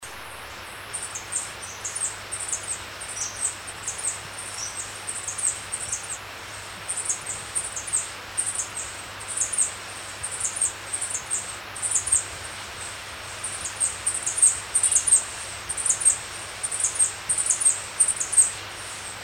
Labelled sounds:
Violet-headed Hummingbird (Klais guimeti)
- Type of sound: song
- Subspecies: guimeti
- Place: Morona-Santiago: w-slope Cord. de Cutucú, Ecuador
- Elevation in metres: 1270
- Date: 2002-08-14 12:00